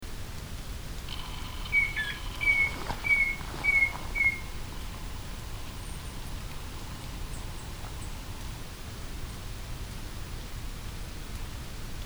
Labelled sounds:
Cajamarca Antpitta (Grallaria cajamarcae)
- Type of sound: song
- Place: Bosque Paja Blanca, Chotas, Cajamarca, Peru
- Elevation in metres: 3000
- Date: 2008-08-10 7:30
- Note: A variation of 'song type 2' at this location. sorry for the annoying minidisc noise